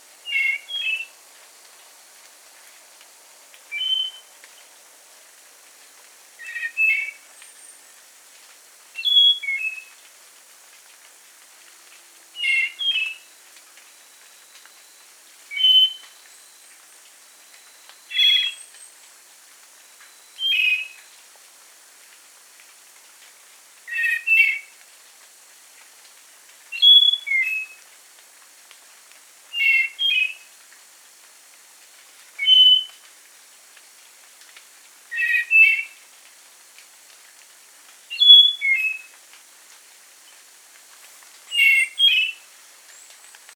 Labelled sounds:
Speckled Nightingale-Thrush (Catharus maculatus)
- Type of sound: song